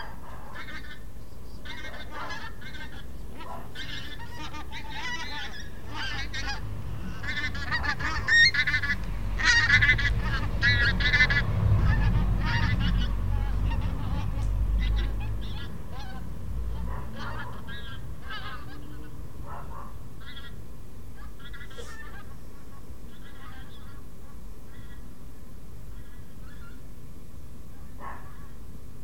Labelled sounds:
Pink-footed Goose (Anser brachyrhynchus)
- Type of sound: nocturnal flight call